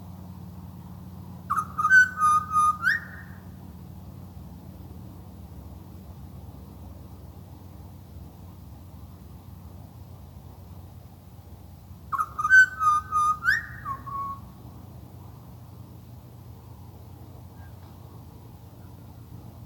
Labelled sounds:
Pied Butcherbird (Cracticus nigrogularis)
- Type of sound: dawn song